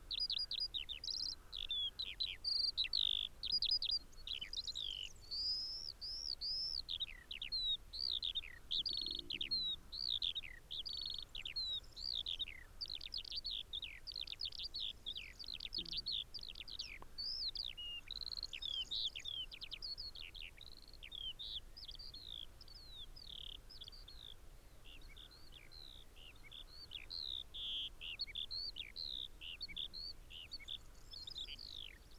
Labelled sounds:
Eurasian Skylark (Alauda arvensis)
- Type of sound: song